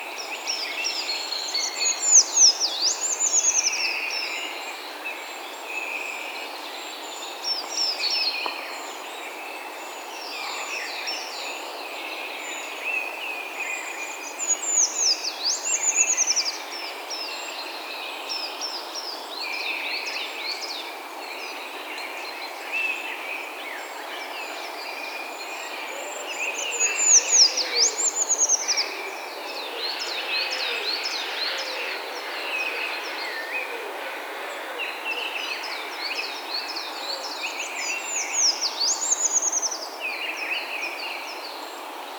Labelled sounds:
Eurasian Treecreeper (Certhia familiaris)
- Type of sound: song
- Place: Gemeinde Schlins (near Schlins), Feldkirch, Vorarlberg, Austria
- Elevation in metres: 600
- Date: 2021-02-21 08:05